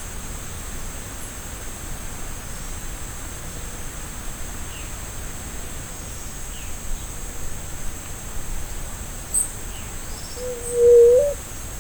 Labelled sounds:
White-tipped Dove (Leptotila verreauxi)
- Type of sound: song